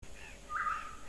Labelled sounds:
Black-capped Tinamou (Crypturellus atrocapillus)
- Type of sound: song
- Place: Oroya, Cusco, Peru
- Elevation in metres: 300
- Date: 2011-11-19 16:15